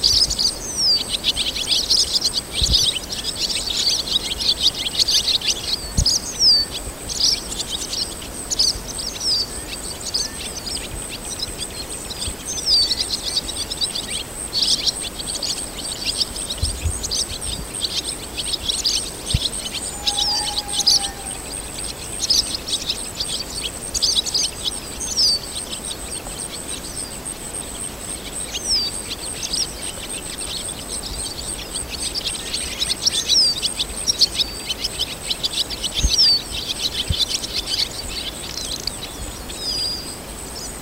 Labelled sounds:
Barn Swallow (Hirundo rustica)